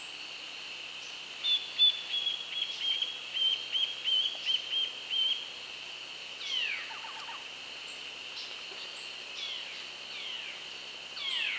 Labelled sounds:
Tiny Hawk (Accipiter superciliosus)
- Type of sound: call, song
- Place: Guayaramerin (near Cachuela Esperanza), Vaca Diez, Beni Department, Bolivia
- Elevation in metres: 120
- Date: 2023-09-23 7:53